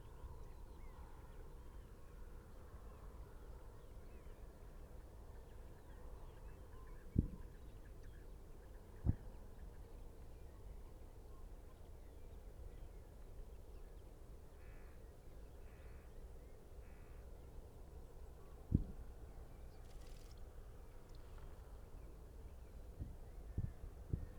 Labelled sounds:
Corn Bunting (Emberiza calandra)
- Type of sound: song